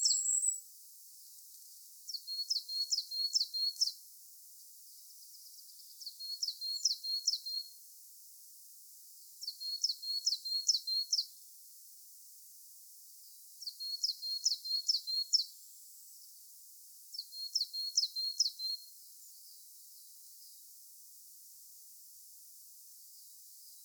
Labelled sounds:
Common Firecrest (Regulus ignicapilla)
- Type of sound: song